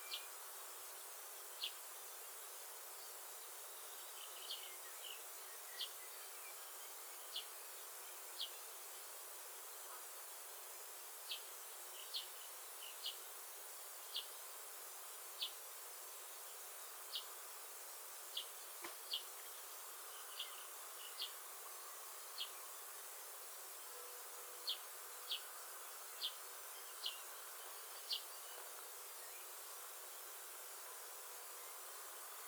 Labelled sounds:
Eurasian Tree Sparrow (Passer montanus)